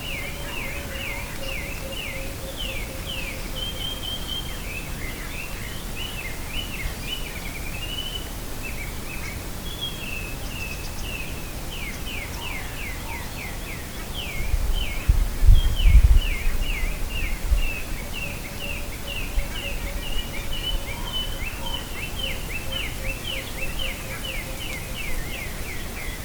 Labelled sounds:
Bearded Scrub Robin (Cercotrichas quadrivirgata)
- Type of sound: song